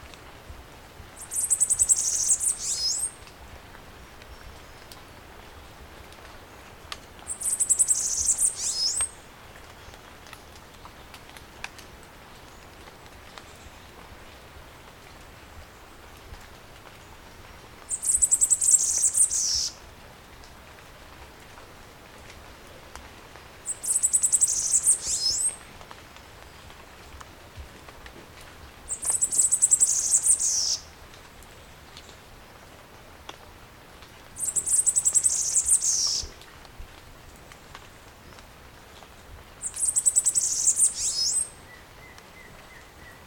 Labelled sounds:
Bananaquit (Coereba flaveola)
- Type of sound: song
- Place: Santo André, Santo André, State of São Paulo, Brazil
- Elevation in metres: 900
- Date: 2022-09-23 07:00